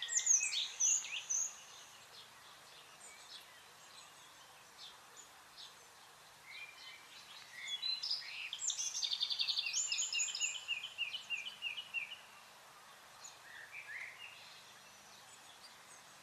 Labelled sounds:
Common Redstart (Phoenicurus phoenicurus)
- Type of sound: song